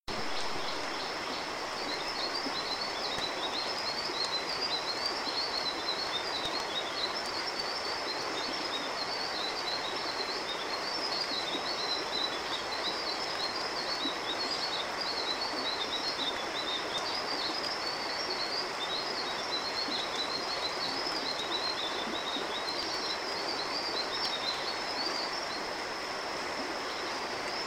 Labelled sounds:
White-bellied Robin-Chat (Cossyphicula roberti)
- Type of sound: call
- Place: Bwindi NP, Uganda
- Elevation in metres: 2100
- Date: 2018-05-22 08:30